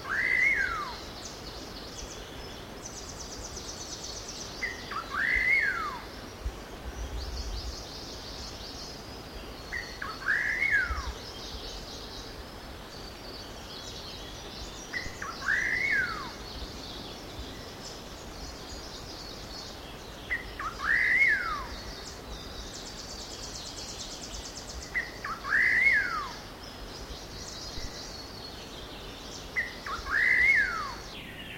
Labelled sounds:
Great Parrotbill (Conostoma aemodium)
- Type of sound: song